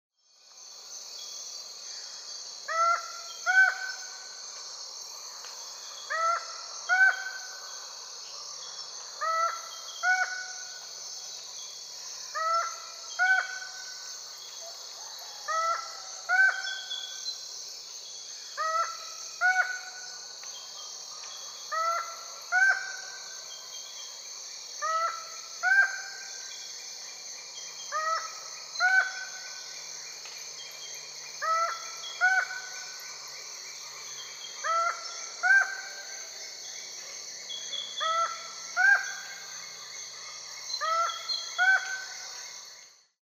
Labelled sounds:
Lined Forest Falcon (Micrastur gilvicollis)
- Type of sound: song
- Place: Reserva Florestal Adolpho Ducke, Manaus, Amazonas, Brazil
- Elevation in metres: 80
- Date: 2014-07-20 06:30